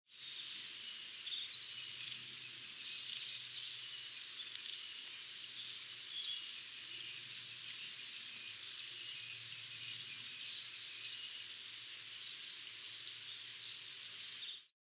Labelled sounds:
Long-tailed Tit (Aegithalos caudatus)